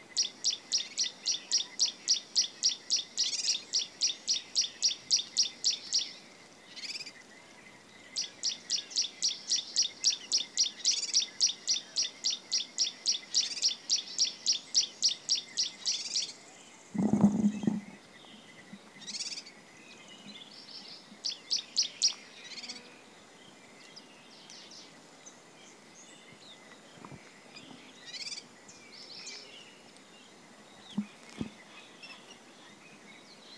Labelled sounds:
Tawny-flanked Prinia (Prinia subflava)
- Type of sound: call